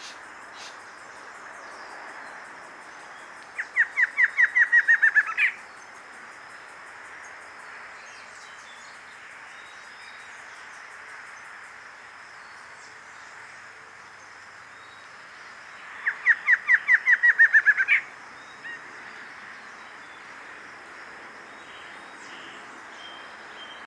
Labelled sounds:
Barred Antshrike (Thamnophilus doliatus)
- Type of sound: song